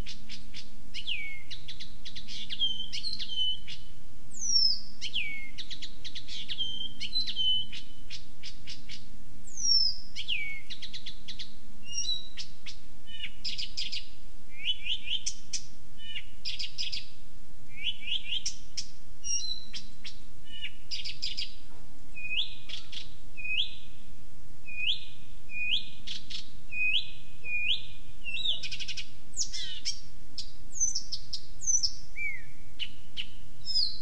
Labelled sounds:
Blyth's Reed Warbler (Acrocephalus dumetorum)
- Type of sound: song